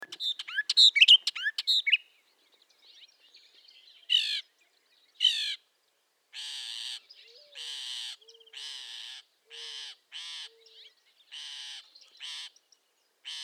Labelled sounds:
Northern Mockingbird (Mimus polyglottos)
- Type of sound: imitation, song
- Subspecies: polyglottos
- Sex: male
- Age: adult
- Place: Round Valley, Chiricahua Mountains, Cochise Co., Arizona, United States
- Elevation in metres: 1300
- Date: 2022-07-26 08:01
- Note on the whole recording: different (no 2) from recorded earlier; singing from essentially one perch, 7 m up on dead Desert Willow; from one perch, but at least 8 jump songs; displaced by a half meter near the end by a Mourning Dove that flew in right next to it; preening a little during the early parts of the recording; real birds audible were Cassin's Sparrow, Bell's Vireo, Mourning Dove, and Verdin; imitations included Loggerhead Shrike, Cassin's Kingbird, Ash-throated Flycatcher, ? quail sp., perhaps Phainopepla, but overall not much that was obvious to me; many fledged juveniles around, somewhat independent, but also many adults still singing strongly